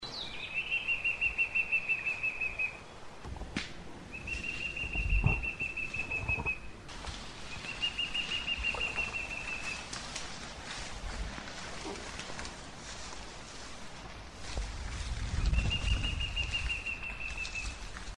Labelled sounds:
Western Fire-eye (Pyriglena maura)
- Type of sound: song
- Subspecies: pacifica
- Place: Tumbes National Reserve, Peru
- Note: 'Pacific Fire-eye'